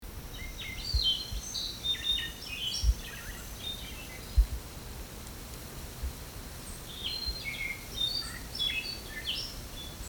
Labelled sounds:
Slate-colored Solitaire (Myadestes unicolor)
- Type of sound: song
- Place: La Esperanza, Mpio. de santiago comaltepec, Distrito Ixtlan, Oaxaca, M, Mexico
- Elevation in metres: 2374
- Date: 2003-10-26 7:50
- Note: MZFC# 0245